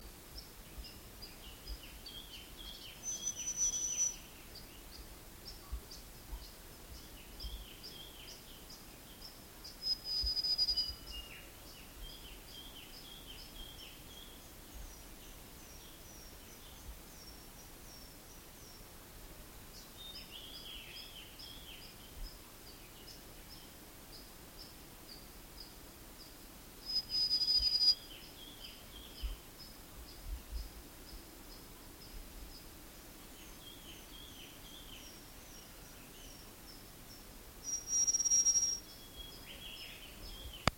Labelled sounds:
Broad-billed Warbler (Tickellia hodgsoni)
- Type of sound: song
- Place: Tonkin; Fansipan Mts., near Sapa, O Qui Ho, Vietnam
- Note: Previously published on AVoCet as AV5673. Certainty: 100%. ID determined by: not specifically indicated; recordist normally sees birds recorded and indicates if any question. GPS: estimate from Google Earth. Habitat: recorded in bamboo on the steep ridge. Recorded October 19-22, 1997